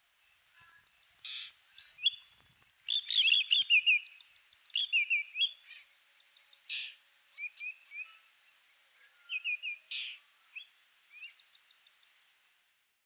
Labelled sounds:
Common Greenshank (Tringa nebularia)
- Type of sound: flight call
- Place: Lagune de Somone (Dalaal Diam), Senegal
- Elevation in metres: 0
- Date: 2017-10-09 19:00